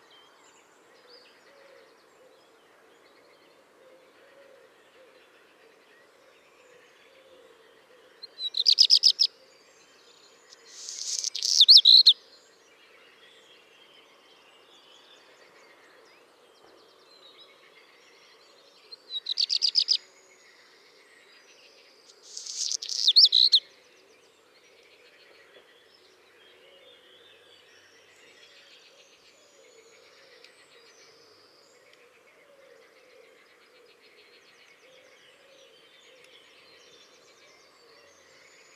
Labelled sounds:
Black Redstart (Phoenicurus ochruros)
- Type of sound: song